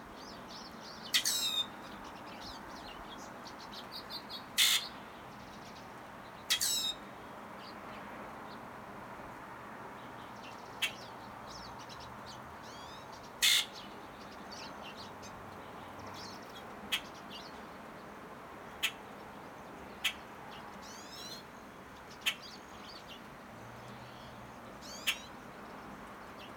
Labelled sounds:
Common Grackle (Quiscalus quiscula)
- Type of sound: call